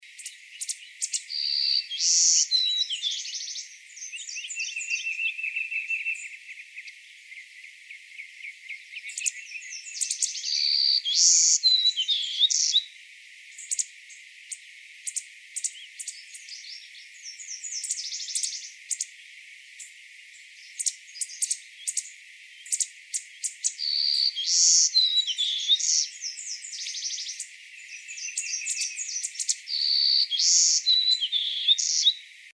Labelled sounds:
Golden-cheeked Warbler (Setophaga chrysoparia)
- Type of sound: song
- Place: Bohl's/Balcones Canyonlands Preserve, United States
- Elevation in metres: 280
- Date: 2010-04-21 09:00
- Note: This is an example of typical B-type song for Travis Co. sung at an excited rate